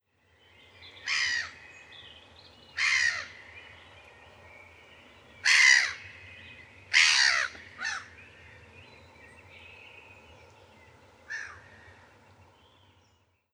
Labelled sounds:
Black-headed Gull (Chroicocephalus ridibundus)
- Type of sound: call
- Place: Norum, Robertsfors Ö, Robertsfors Municipality, Västerbottens län, Sweden
- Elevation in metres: 0
- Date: 2022-06-27 07:00